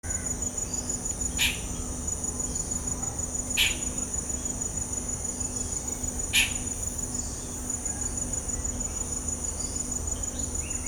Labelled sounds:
Jungle Babbler (Argya striata)
- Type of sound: alarm call
- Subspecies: malabarica
- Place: Bardez (near Calangute), North Goa, Goa, India
- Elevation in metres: 10
- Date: 2014-11-13 08:30